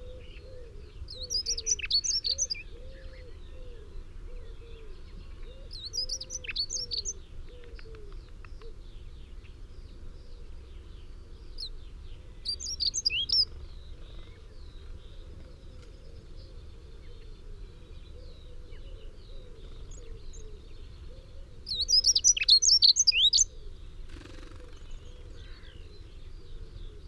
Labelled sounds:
Dunnock (Prunella modularis)
- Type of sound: song